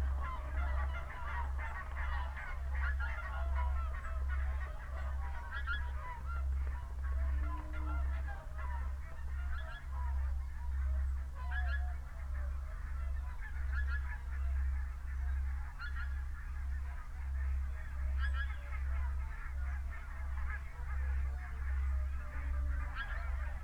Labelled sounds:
Barnacle Goose (Branta leucopsis)